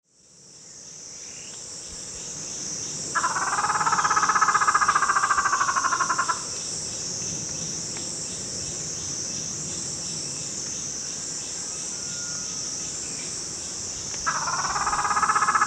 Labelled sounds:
Germain's Peacock-Pheasant (Polyplectron germaini)
- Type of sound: song
- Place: Cat Tien National Park, Cochinchina, Vietnam
- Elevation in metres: 370